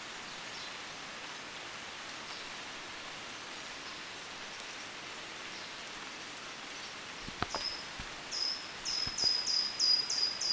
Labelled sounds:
Short-toed Treecreeper (Certhia brachydactyla)
- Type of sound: song